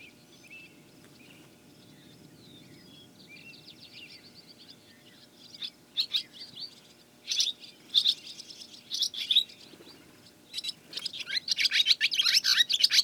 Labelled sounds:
Barn Swallow (Hirundo rustica)